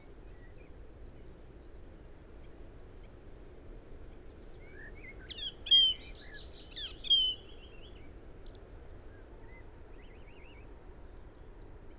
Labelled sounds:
Song Thrush (Turdus philomelos)
- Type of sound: song